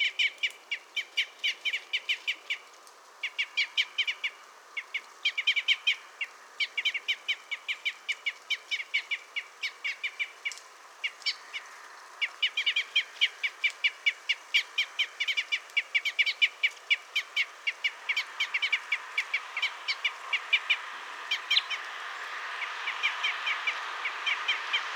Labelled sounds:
Red Crossbill (Loxia curvirostra)